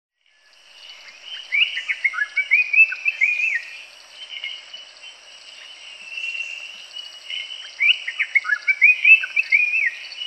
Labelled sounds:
Black-capped Bulbul (Rubigula melanicterus)
- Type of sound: song
- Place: Kudawa area, Sri Lanka
- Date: 2016-04-01 6:00